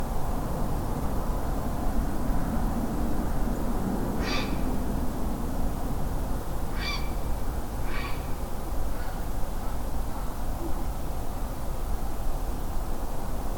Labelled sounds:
Grey Heron (Ardea cinerea)
- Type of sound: nocturnal flight call
- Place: Great Britain (near Highbridge), Somerset, England, United Kingdom
- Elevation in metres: 10
- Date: 2022-10-11 00:24